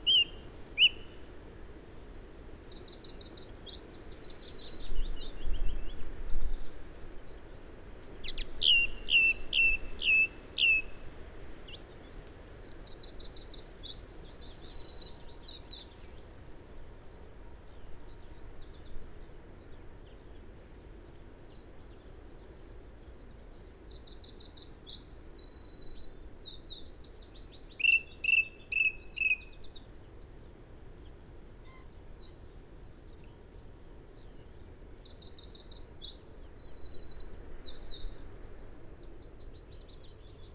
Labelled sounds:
Song Thrush (Turdus philomelos)
- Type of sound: song